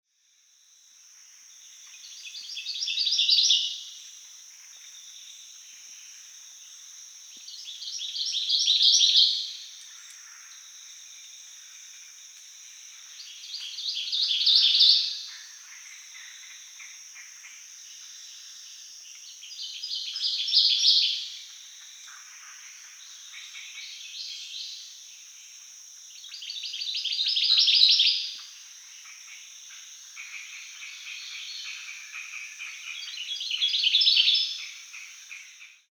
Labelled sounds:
Laura's Woodland Warbler (Phylloscopus laurae)
- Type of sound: song
- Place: Imanda Forest, Mpongwe, Copperbelt Province, Zambia
- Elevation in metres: 1200
- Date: 2020-03-26